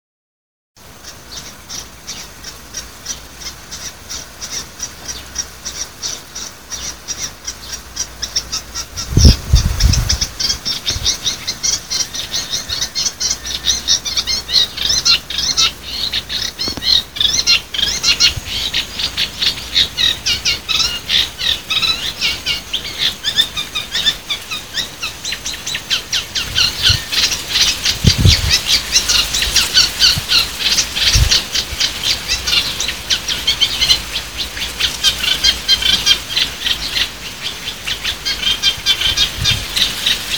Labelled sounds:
Eurasian Reed Warbler (Acrocephalus scirpaceus)
- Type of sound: song
- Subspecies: fuscus
- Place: Poli Crysochous, Paphos, Cyprus
- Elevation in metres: 20
- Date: 2017-04-05 16:00
- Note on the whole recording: Bird in fill song from deep in Donax reed-bed. Used Galaxy smartphone, with sensitive variable microphone, so recording not too steady